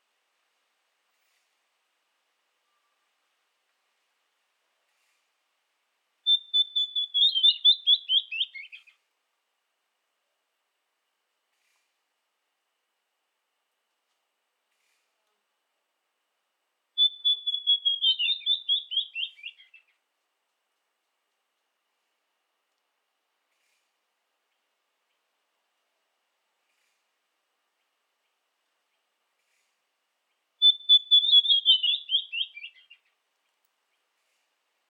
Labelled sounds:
Southern Chestnut-tailed Antbird (Sciaphylax hemimelaena)